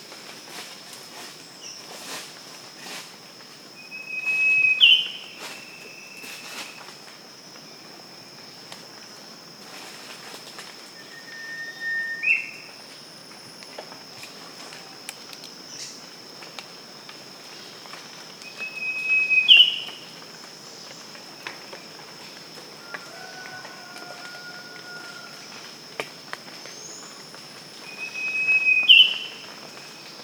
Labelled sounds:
Tanimbar Bush Warbler (Horornis carolinae)
- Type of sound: song